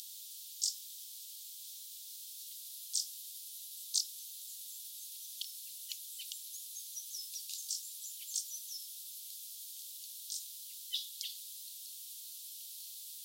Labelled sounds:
Tourmaline Sunangel (Heliangelus exortis)
- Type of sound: call
- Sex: male
- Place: Cajamarca, Tolima, Colombia
- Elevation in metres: 2800
- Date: 2013-03-23 14:00
- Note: Ref: OHM396. Un macho perchado en rama expuesta a 4m del suelo. Borde de bosque. Bosque montano